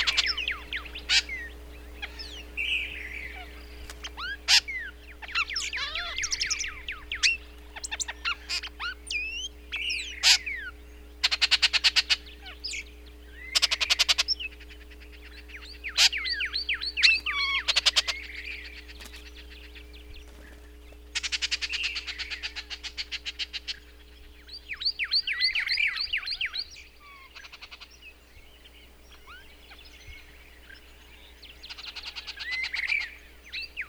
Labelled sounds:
Bullock's Oriole (Icterus bullockii)